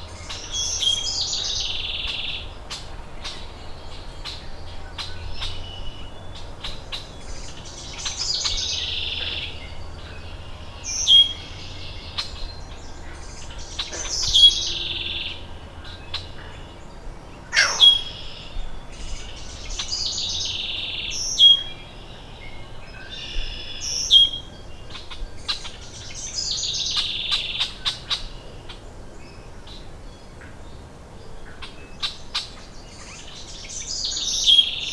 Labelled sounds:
Green Heron (Butorides virescens)
- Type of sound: song